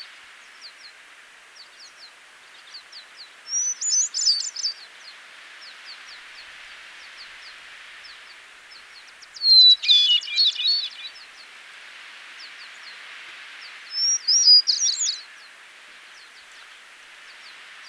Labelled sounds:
Hermit Thrush (Catharus guttatus)
- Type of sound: song